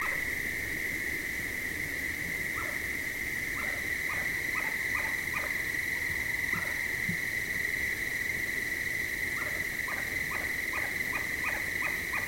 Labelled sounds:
Western Screech Owl (Megascops kennicottii)
- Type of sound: alarm call, call
- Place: Angeles Crest Highway mile 44.9, San Gabriel Mountains, Los Angeles County, California, United States
- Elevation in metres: 1500
- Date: 2015-10-03 21:08
- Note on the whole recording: Barks and trills by at least two western screech owls in an area with chaparral, canyon live oak, Coulter pine, and bigcone Douglas fir. Sounds from loud insects are also audible. This area partially burned in 2009. Equipment: Olympus LS-10S, Sennheiser ME62 microphone, and a Telinga 22 inch dish. Modifications to the file: cropped